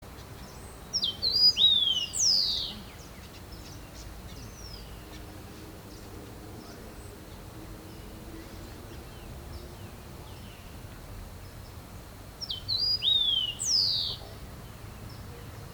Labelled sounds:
Rufous-collared Sparrow (Zonotrichia capensis)
- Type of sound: song
- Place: Cerro de Oro (Manizales, Caldas), Colombia
- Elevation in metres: 2300
- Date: 2011-06-26 08:00